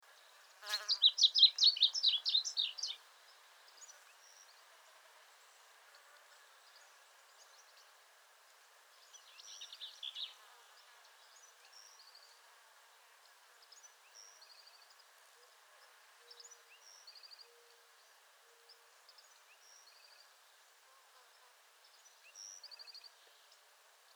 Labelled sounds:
Varied Bunting (Passerina versicolor)
- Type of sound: song
- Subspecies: dickeyae
- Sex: male
- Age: adult
- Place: Round Valley, Chiricahua Mountains, Cochise Co., Arizona, United States
- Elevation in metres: 1300
- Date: 2022-08-12 08:28
- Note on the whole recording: adult male singing, changing perches regularly, and I was trying to keep up with it; interval shortened at 2:37 to remove a partial annotation; there are also bunting calls, presumably from Varied, but I was not aware of them at the time; interval shortened at 3:25 (better), but it moved farther away after chasing a migrant Black-headed Grosbeak; interval shortened at 4:49, again changing perches several times